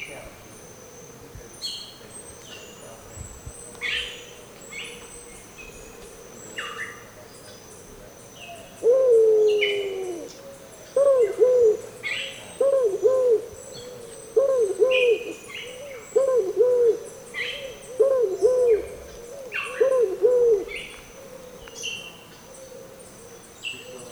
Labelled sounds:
Scaly-naped Pigeon (Patagioenas squamosa)
- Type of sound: song